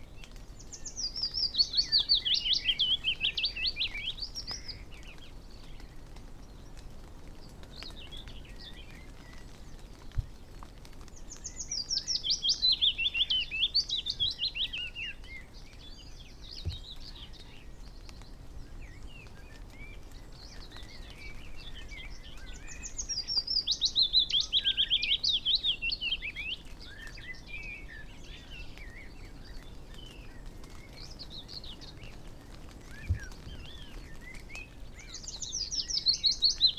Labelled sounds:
Willow Warbler (Phylloscopus trochilus)
- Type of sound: song